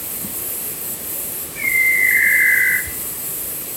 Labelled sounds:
Giant Antshrike (Batara cinerea)
- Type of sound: call
- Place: Alto da Posse, Teresópolis, Rio de Janeiro, Brazil
- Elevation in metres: 1300
- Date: 2022-02-07 09:40